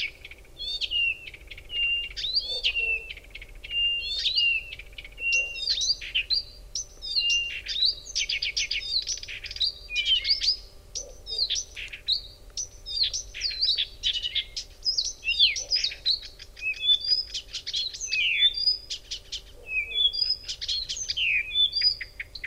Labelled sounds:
Blyth's Reed Warbler (Acrocephalus dumetorum)